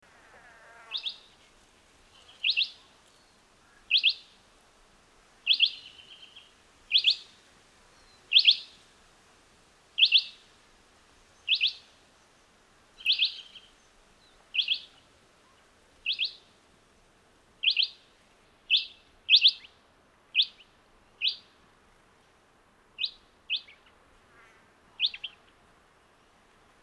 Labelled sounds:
Mulga Parrot (Psephotellus varius)
- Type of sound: call
- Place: Binya State Forest--Wattle Dam, New South Wales, Australia
- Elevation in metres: 180
- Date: 2016-01-12 19:40
- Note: Calls from a single male bird flying around a small pond in short, dry woodland